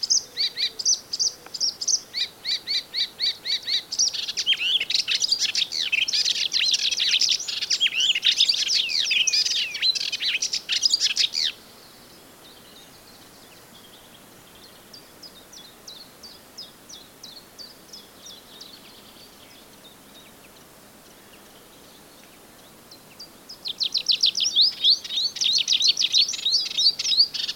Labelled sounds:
Melodious Warbler (Hippolais polyglotta)
- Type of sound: song